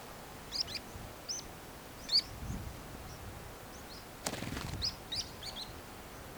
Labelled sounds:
Water Pipit (Anthus spinoletta)
- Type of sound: call, flight call, wing sound
- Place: Schlappinerjoch, Gargellen, Bez. Bludenz, Vorarlberg, Austria
- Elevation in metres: 2200
- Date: 2021-09-26 11:30
- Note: mountain pass, 2200m